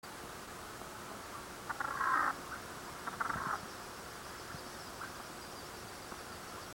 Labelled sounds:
Rosy-billed Pochard (Netta peposaca)
- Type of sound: flight call
- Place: Reserva Biológica do Mato Grande - Arroio Grande, Rio Grande do Sul, Brazil
- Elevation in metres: 0
- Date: 2008-09-14 17:23